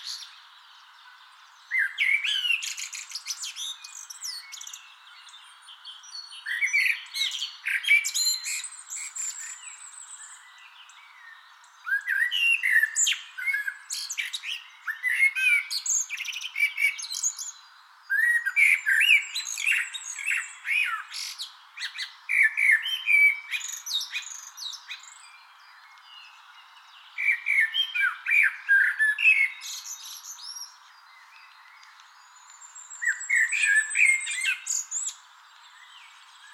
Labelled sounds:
Common Blackbird (Turdus merula)
- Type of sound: song